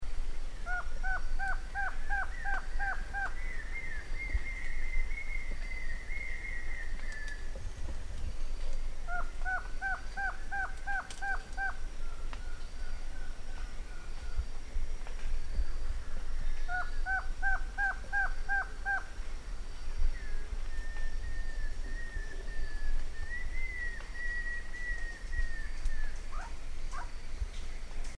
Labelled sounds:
White-shouldered Antshrike (Thamnophilus aethiops)
- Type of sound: song
- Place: Fazenda Fartura, Santana do Araguaia, Pará, Brazil
- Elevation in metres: 190
- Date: 2022-05-25 07:21